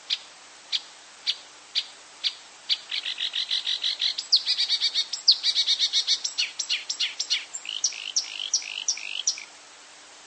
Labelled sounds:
Marsh Warbler (Acrocephalus palustris)
- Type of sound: song